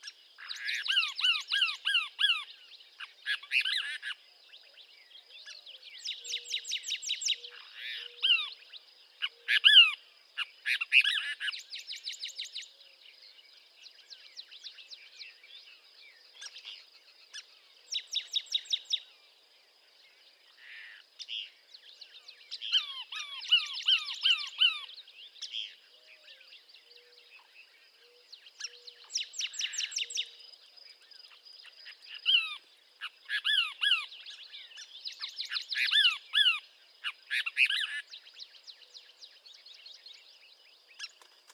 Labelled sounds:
Canyon Towhee (Melozone fusca)
- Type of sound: dawn song